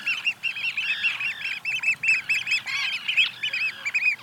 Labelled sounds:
American Oystercatcher (Haematopus palliatus)
- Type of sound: call
- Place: South Beach, Chatham, Barnstable County, Massachusetts, United States
- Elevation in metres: 0
- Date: 2010-08-07